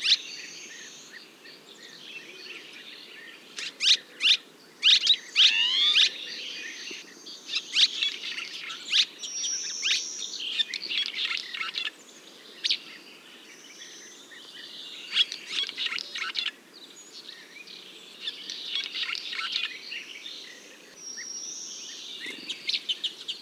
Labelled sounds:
Red-rumped Swallow (Cecropis daurica)
- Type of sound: call